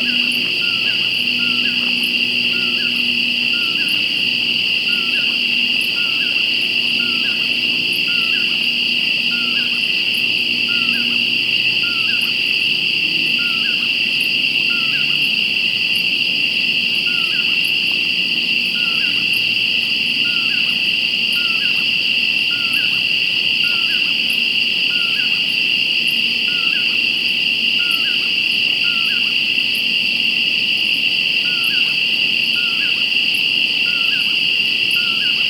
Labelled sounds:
Common Poorwill (Phalaenoptilus nuttallii)
- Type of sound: song